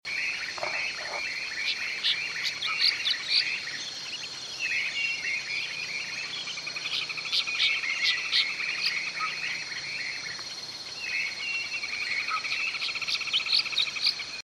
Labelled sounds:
White-rumped Swallow (Tachycineta leucorrhoa)
- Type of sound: song
- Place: Viçosa, Minas Gerais, Brazil
- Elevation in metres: 800
- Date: 2013-04-27 08:00